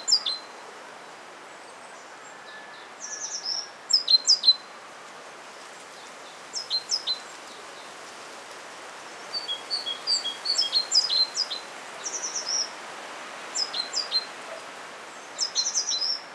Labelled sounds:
Great Tit (Parus major)
- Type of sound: song